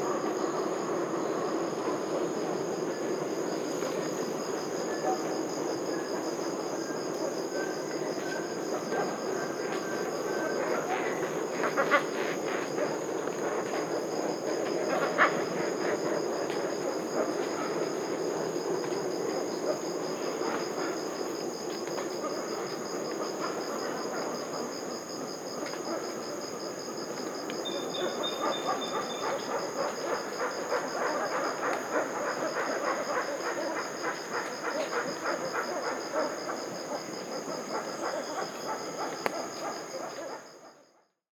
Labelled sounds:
Blyth's Hornbill (Rhyticeros plicatus)
- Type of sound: call